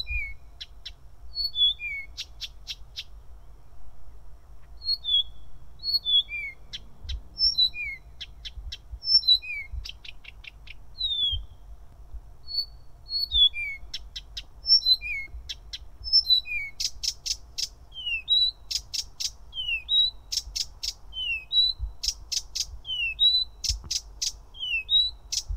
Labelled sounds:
Blyth's Reed Warbler (Acrocephalus dumetorum)